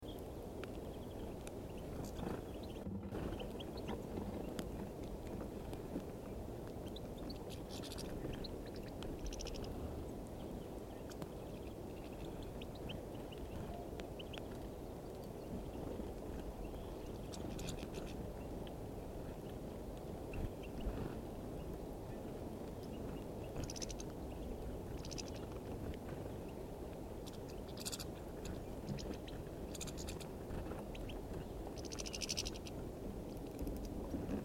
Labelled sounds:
European Goldfinch (Carduelis carduelis)
- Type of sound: call
- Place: Männiku, Saku Parish, Harju maakond, Estonia
- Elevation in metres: 60
- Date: 2017-02-23 14:15